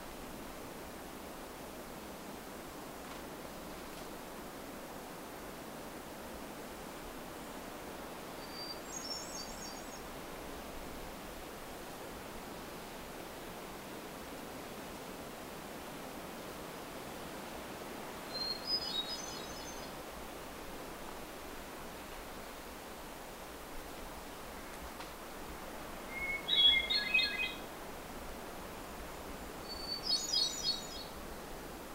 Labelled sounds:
Hermit Thrush (Catharus guttatus)
- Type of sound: song